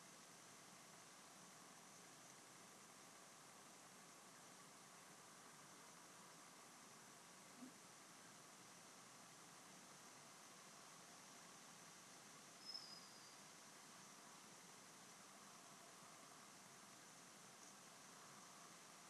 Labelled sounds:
Common Sandpiper (Actitis hypoleucos)
- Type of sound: nocturnal flight call
- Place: Auburn Road Gardens, Ireland
- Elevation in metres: 50
- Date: 2023-07-19 02:19